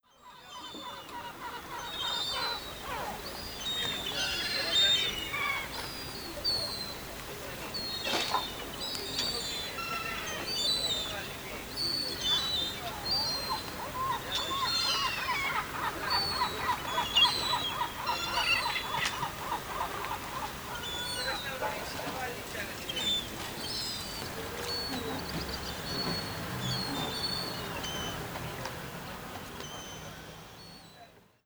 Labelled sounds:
Yellow-legged Gull (Larus michahellis)
- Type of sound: begging call
- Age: juvenile
- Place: Gallipoli, Provincia di Lecce, Puglia, Italy
- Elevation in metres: 0
- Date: 2018-08-31 07:30
- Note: Few adults with several youngster begging for food on the dock of the harbour